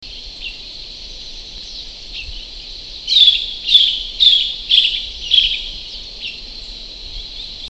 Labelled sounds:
Boat-billed Flycatcher (Megarynchus pitangua)
- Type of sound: call
- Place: Brazil Foz Rio Tigre, Guatambú, Santa Catarina, Brazil
- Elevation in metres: 350
- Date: 2010-04-14 08:32